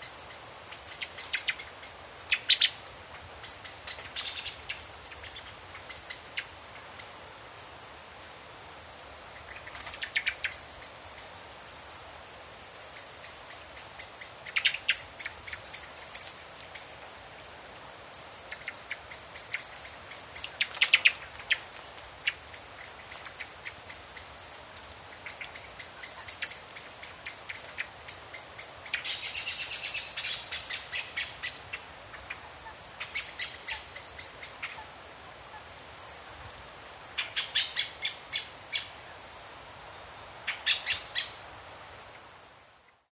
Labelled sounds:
Song Thrush (Turdus philomelos)
- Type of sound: call